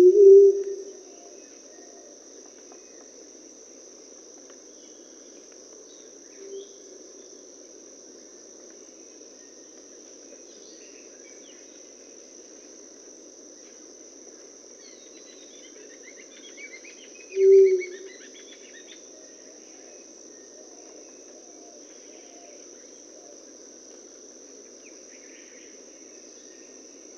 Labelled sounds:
Green-billed Coucal (Centropus chlororhynchos)
- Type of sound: song